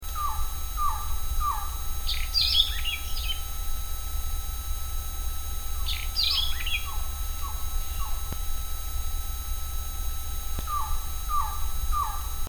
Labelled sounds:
Mountain Trogon (Trogon mexicanus)
- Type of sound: call
- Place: Tamaulipas, Rancho del Cielo, Mexico
- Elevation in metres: 1200
- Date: 1998-03-20 9:45